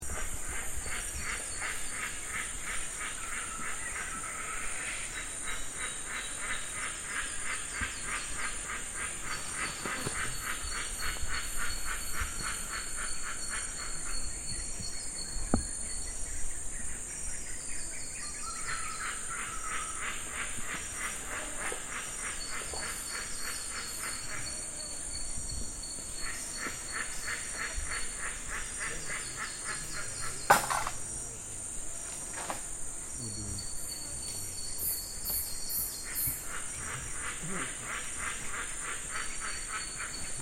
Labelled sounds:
White-thighed Hornbill (Bycanistes albotibialis)
- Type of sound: song
- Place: Lobeke National park, Gran Savanna camp, Cameroon
- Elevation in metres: 400
- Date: 2019-03-14 17:00
- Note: Same group as XC492354. But six minutes later